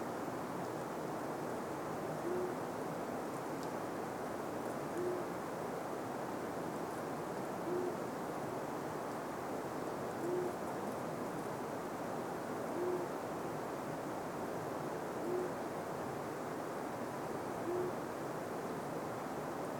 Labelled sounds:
Long-eared Owl (Asio otus)
- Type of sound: song